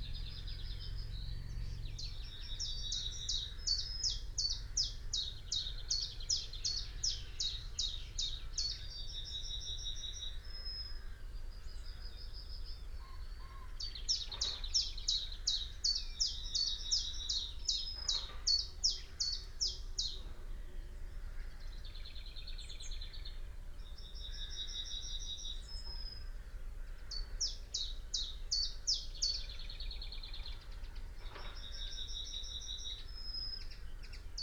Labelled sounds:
Carrion Crow (Corvus corone)